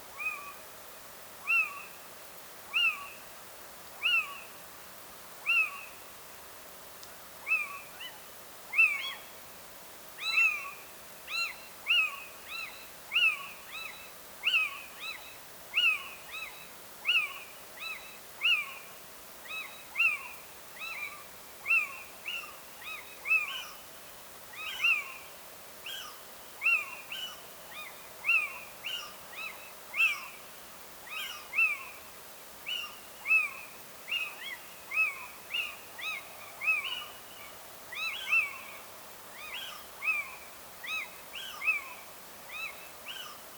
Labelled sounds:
Little Owl (Athene noctua)
- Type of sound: call, song
- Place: Villepreux, Yvelines, Île-de-France, France
- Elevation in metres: 80
- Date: 2020-03-18 00:00